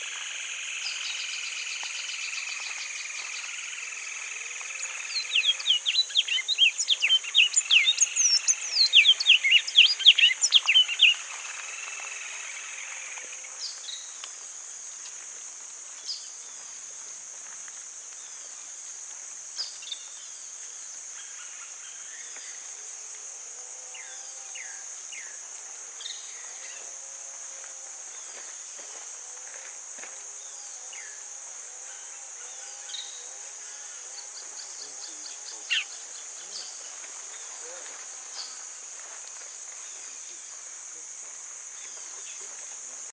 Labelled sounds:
Black-billed Seed Finch (Sporophila atrirostris)